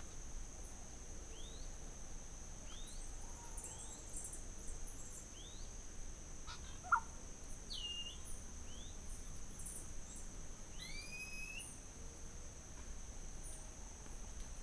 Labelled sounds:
Black-bellied Wren (Pheugopedius fasciatoventris)
- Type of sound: song